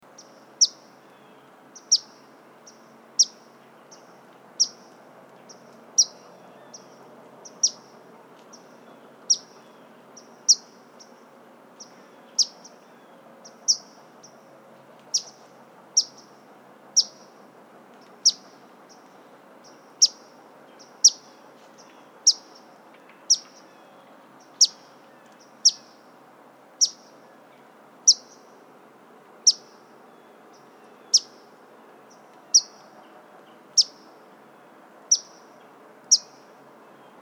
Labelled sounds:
Swamp Sparrow (Melospiza georgiana)
- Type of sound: call
- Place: Beaver Brook Great Meadow, Hollis, Hillsborough County, New Hampshire, United States
- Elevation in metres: 60
- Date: 2019-10-26 15:00